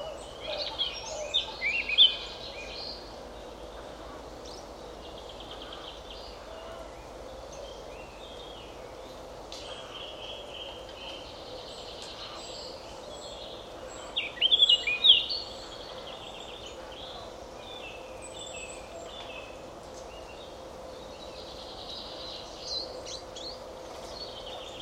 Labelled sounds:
Eurasian Blackcap (Sylvia atricapilla)
- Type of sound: song